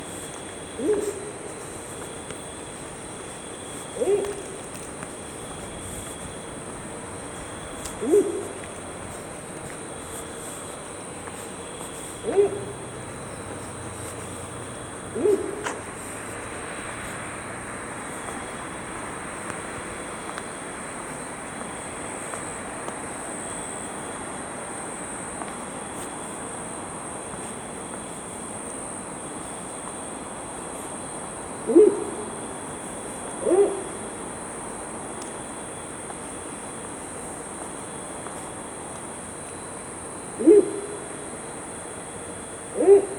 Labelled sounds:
Spotted Wood Owl (Strix seloputo)
- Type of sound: song
- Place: National University of Singapore, Singapore
- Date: 2021-12-03 23:58